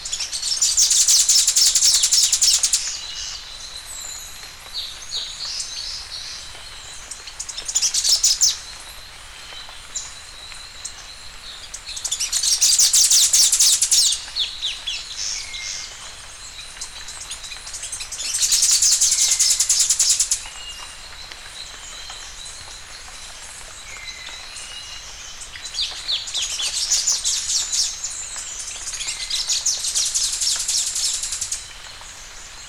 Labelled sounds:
Black-eared Hemispingus (Sphenopsis melanotis)
- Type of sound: chatter